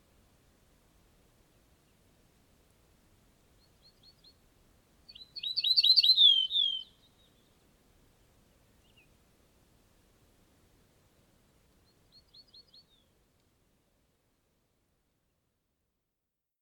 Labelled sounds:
Ortolan Bunting (Emberiza hortulana)
- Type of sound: song